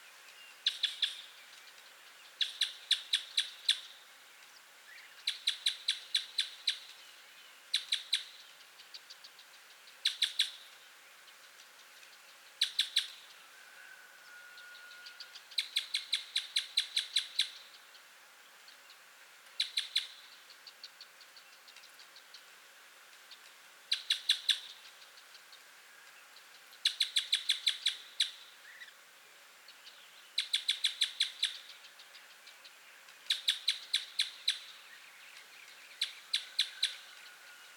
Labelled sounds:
Grey-headed Kingfisher (Halcyon leucocephala)
- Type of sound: call